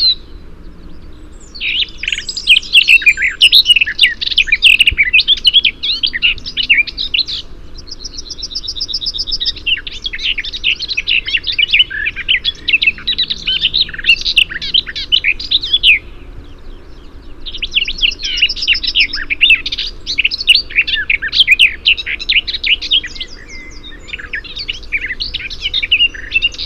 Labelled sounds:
Garden Warbler (Sylvia borin)
- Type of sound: song